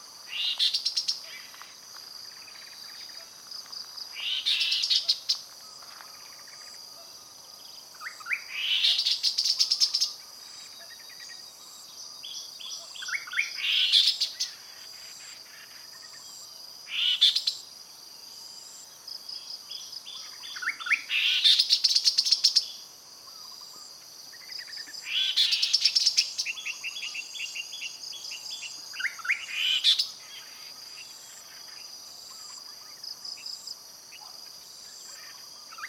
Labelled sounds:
Chestnut-capped Babbler (Timalia pileata)
- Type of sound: call